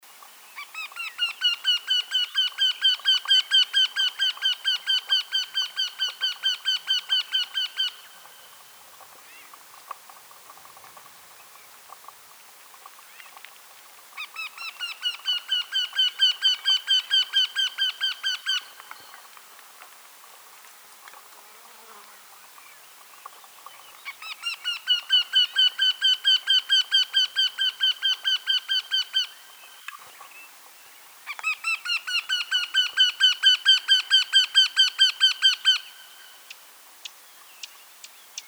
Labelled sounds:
Eurasian Wryneck (Jynx torquilla)
- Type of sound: song
- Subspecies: chinensis
- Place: Baga Bogt, Baruunbayan-Ulaan, Övörkhangai, Mongolia
- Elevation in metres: 2300
- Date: 2019-05-29 08:32